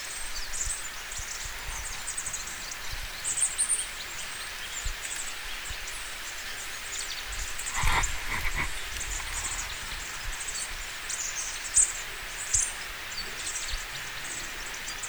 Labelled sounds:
American Bushtit (Psaltriparus minimus)
- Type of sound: call